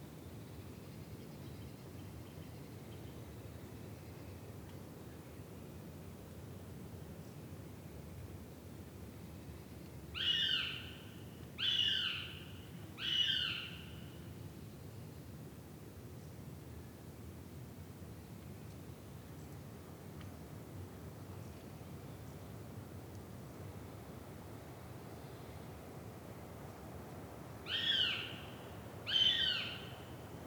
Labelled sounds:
Northern Goshawk (Accipiter gentilis)